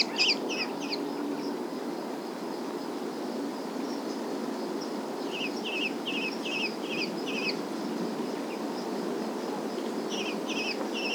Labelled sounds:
American Kestrel (Falco sparverius)